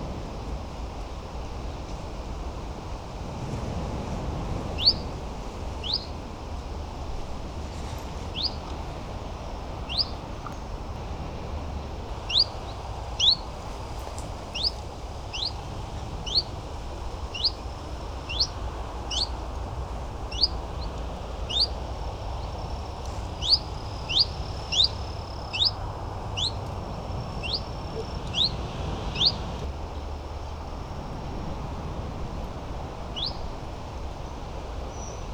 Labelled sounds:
Common Chiffchaff (Phylloscopus collybita)
- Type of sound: call